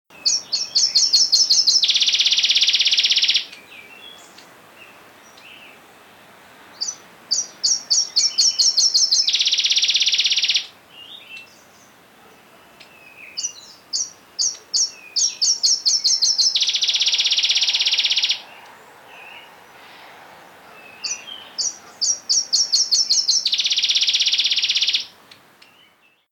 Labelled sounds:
Knysna Warbler (Bradypterus sylvaticus)
- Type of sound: song
- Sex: male
- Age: adult
- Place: Little Beach Rd, Port Alfred, Sarah Baartman District Municipality, Eastern Cape, South Africa
- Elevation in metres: 10
- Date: 1995-11-21 08:00
- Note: A male (same bird as XC780247) singing from a dense garden hedge. Original analogue recording digitized. Minimal high pass filtering applied; normalized to -6dB